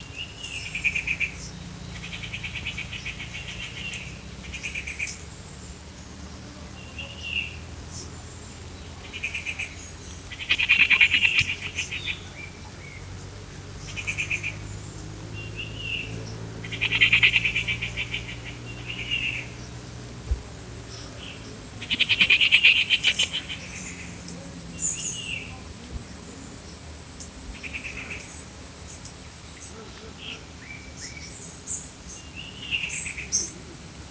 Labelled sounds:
Rufous Treepie (Dendrocitta vagabunda)
- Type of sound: call
- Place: Kudhirayar Dam, Palani Hills, Tamil Nadu, India
- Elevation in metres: 360
- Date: 2021-01-10 11:54